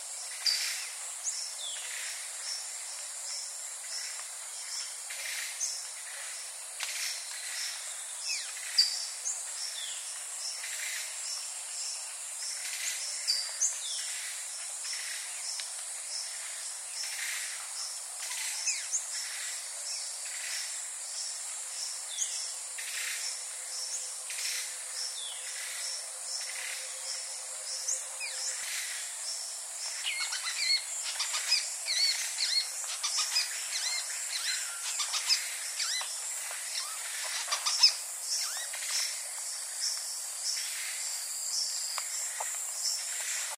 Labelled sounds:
Brown Nunlet (Nonnula brunnea)
- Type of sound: song